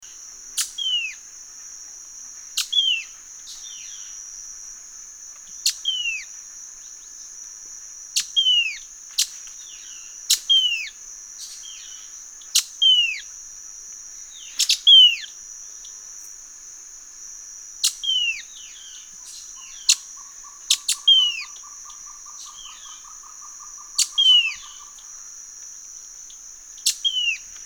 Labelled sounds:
Spot-winged Antbird (Myrmelastes leucostigma)
- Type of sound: call
- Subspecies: subplumbeus
- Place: El Para, east of Archidona, Napo, Ecuador
- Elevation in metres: 250
- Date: 2011-01-14 11:15